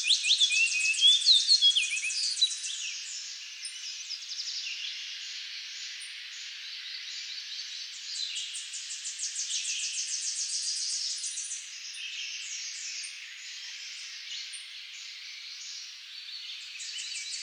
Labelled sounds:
Red Fox Sparrow (Passerella iliaca)
- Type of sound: song